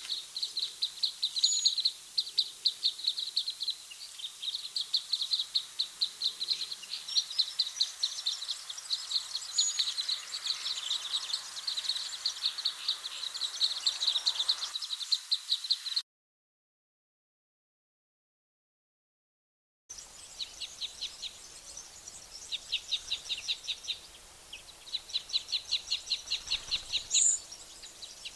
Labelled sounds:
Red Crossbill (Loxia curvirostra)